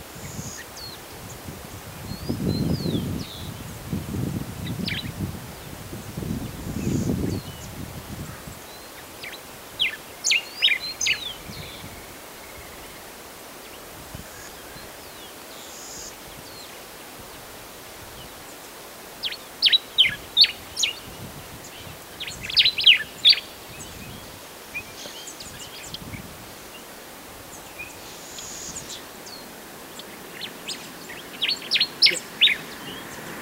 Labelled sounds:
Diuca Finch (Diuca diuca)
- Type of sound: song